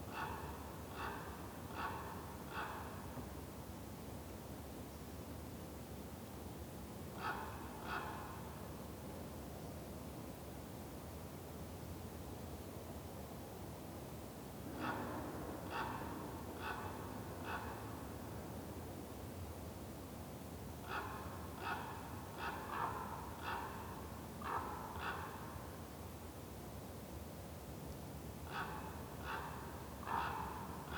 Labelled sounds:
Northern Raven (Corvus corax)
- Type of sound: call